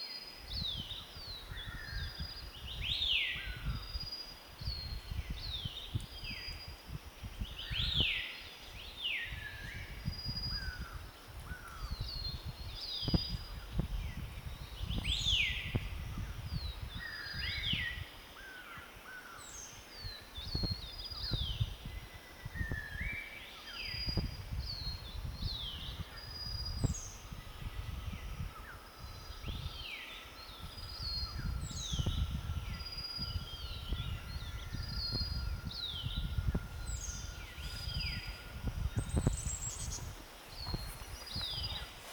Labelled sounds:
Rusty Laughingthrush (Pterorhinus poecilorhynchus)
- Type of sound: call